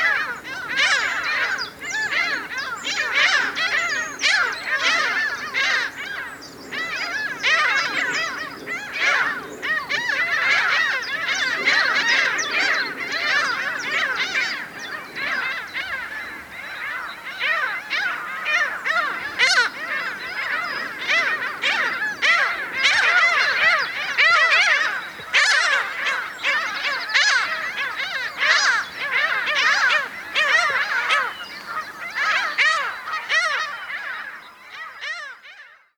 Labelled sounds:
Mediterranean Gull (Ichthyaetus melanocephalus)
- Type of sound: flight call